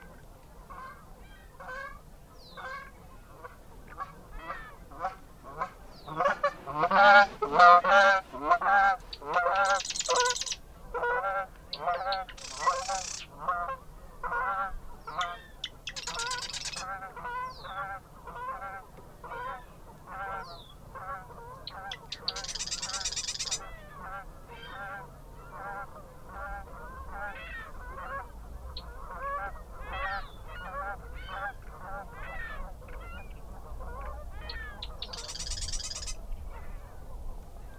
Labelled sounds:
Canada Goose (Branta canadensis)
- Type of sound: flight call
- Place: Walden Reservoir, Jackson Co., Colorado, United States
- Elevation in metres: 2500
- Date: 2017-04-30 9:42
- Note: Natural vocalization from two CANG flying overhead